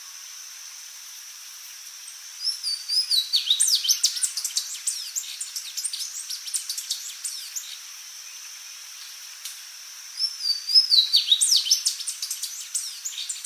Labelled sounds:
Louisiana Waterthrush (Parkesia motacilla)
- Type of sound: song, territorial, agitated song
- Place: Larry Mattonen Memorial Nature Trail, Lake Jacomo, Jackson County, Missouri, United States
- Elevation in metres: 260
- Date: 2016-07-03 17:30